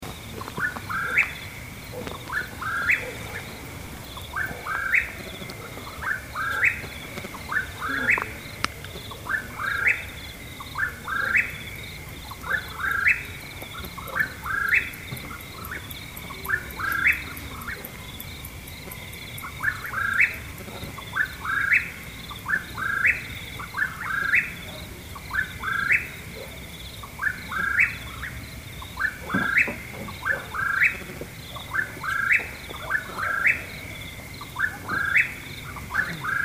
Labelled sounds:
Mexican Whip-poor-will (Antrostomus arizonae)
- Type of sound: song
- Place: Cañada de Buena Vista, Morelia, Michoacán, Mexico
- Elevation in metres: 2100
- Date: 2022-05-27 21:30